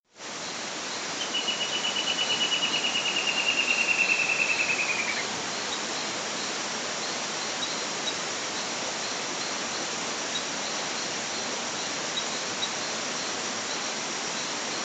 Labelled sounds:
White-browed Antbird (Myrmoborus leucophrys)
- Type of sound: song
- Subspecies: erythrophrys
- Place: Santa María, Boyacá, Colombia
- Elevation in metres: 800
- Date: 2016-05-18 05:40